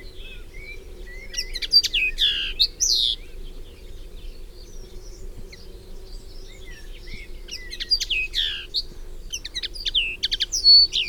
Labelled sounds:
Common Linnet (Linaria cannabina)